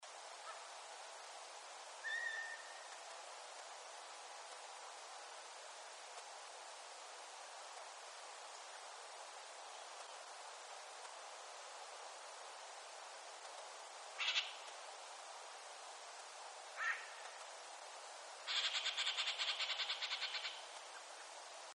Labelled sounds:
Canada Jay (Perisoreus canadensis)
- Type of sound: call
- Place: Birch Creek, Alaska, United States
- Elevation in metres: 420
- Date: 2013-07-15 06:04